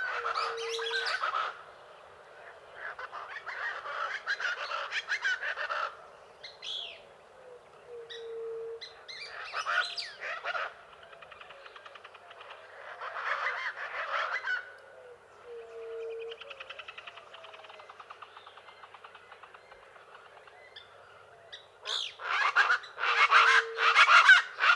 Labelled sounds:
Plain Chachalaca (Ortalis vetula)